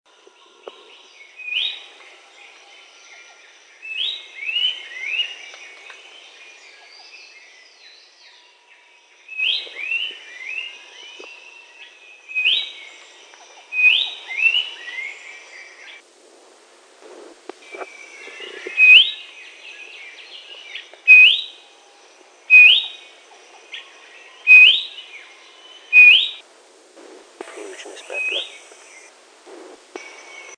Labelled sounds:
Ferruginous Babbler (Pellorneum bicolor)
- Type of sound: song
- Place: Borneo Rainforest Lodge, Danum Valley, Sabah, Borneo, Malaysia
- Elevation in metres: 150
- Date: 2000-09-08 00:00